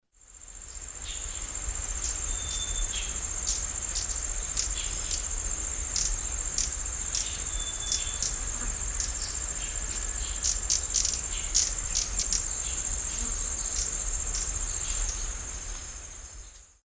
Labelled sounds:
Crowned Woodnymph (Thalurania colombica)
- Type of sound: alarm call, alarm calls in flight
- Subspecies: verticeps
- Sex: female, male
- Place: Esmeraldas: Playa de Oro, village and vicinity, Río Santiago, Ecuador
- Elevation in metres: 60
- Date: 1996-06-20
- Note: Moore et al. 2013: Bird Sounds of Ecuador DVD Presumably attacking a predator